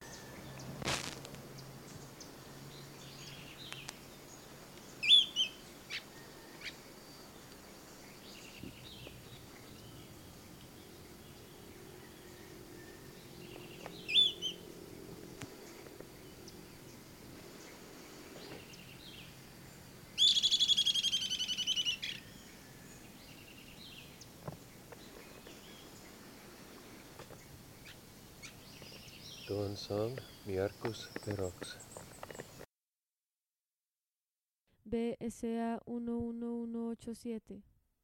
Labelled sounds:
Short-crested Flycatcher (Myiarchus ferox)
- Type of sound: song
- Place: Meta, Cabuyaro, Colombia
- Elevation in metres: 488
- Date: 1993-04-14